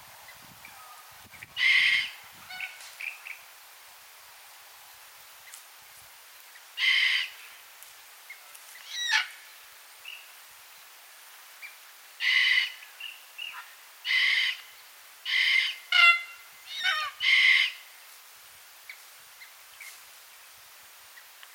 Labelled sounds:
Red-tailed Black Cockatoo (Calyptorhynchus banksii)
- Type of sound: call